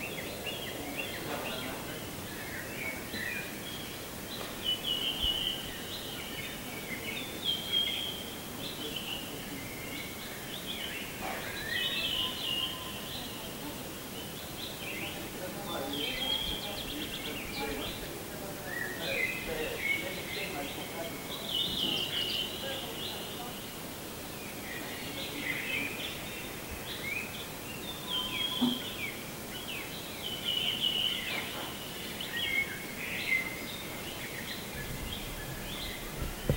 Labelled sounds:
Redwing (Turdus iliacus)
- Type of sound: song